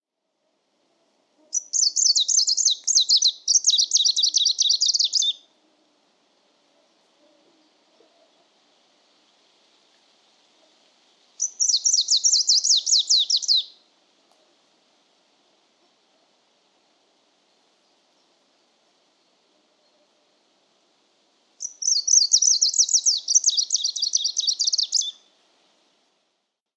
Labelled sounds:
Greenish Warbler (Phylloscopus trochiloides)
- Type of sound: song
- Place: Karlsvik, Obbola, Västerbottens län, Sweden
- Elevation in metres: 0
- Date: 2020-06-30 08:00